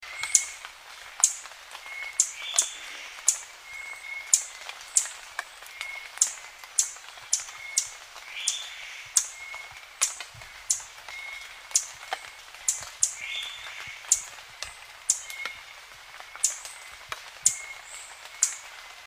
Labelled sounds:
Asian Stubtail (Urosphena squameiceps)
- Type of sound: call
- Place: Cuc Phuong National Park, Vietnam
- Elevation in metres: 500
- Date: 2010-03-18